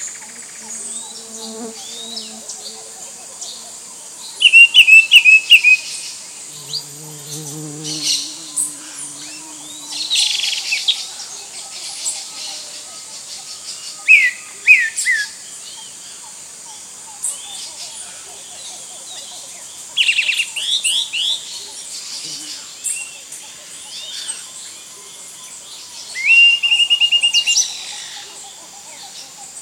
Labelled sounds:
Lawrence's Thrush (Turdus lawrencii)
- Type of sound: song
- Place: Tiputini Biodiversity Station, Napo, Ecuador
- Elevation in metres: 250
- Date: 2011-03-13 7:45